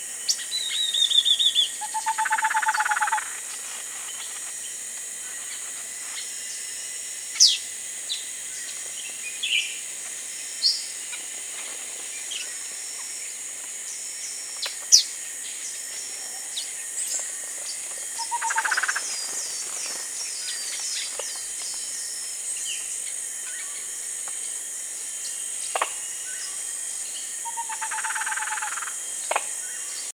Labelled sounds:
Chestnut-winged Babbler (Cyanoderma erythropterum)
- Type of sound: song